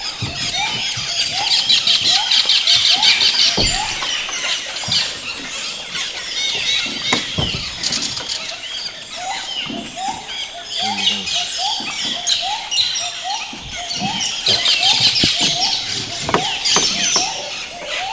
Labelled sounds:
Metallic Starling (Aplonis metallica)
- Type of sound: song
- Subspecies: metallica
- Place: Agats, Papua, Indonesia
- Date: 2010-11-01 07:38